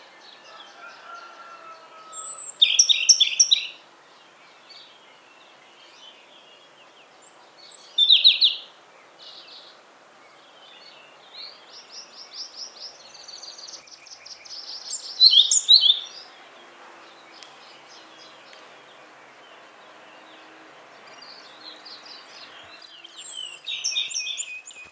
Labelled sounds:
European Robin (Erithacus rubecula)
- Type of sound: song